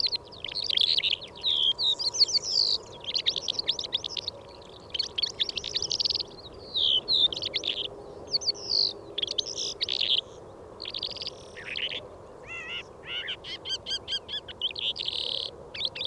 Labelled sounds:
Calandra Lark (Melanocorypha calandra)